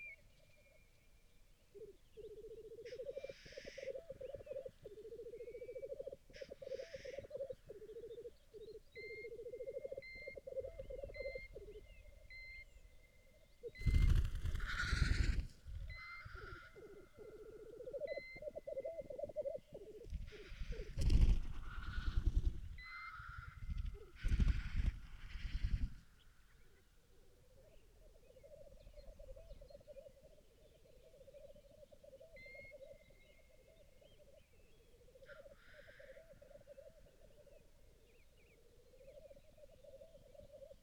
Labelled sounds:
Black Grouse (Lyrurus tetrix)